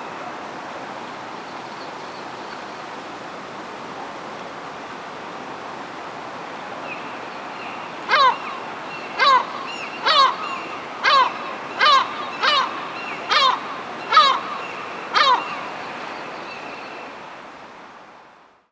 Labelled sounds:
Lesser Black-backed Gull (Larus fuscus)
- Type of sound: alarm call